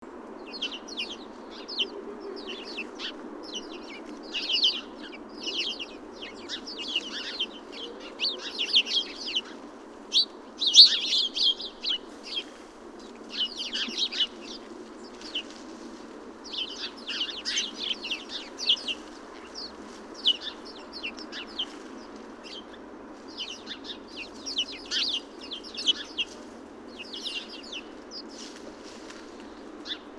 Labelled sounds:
House Sparrow (Passer domesticus)
- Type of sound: call
- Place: Charenton-le-Pont, Val-de-Marne, Île-de-France, France
- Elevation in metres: 50
- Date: 2011-01-30 08:00